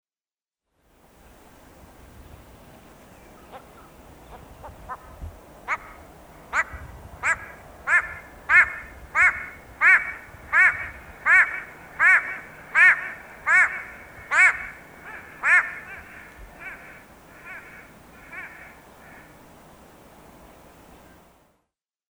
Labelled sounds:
White-bellied Go-away-bird (Crinifer leucogaster)
- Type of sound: call, song
- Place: Baringo Cliffs, Lake Baringo, Kenya
- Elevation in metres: 1000
- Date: 1990-11-24 12:30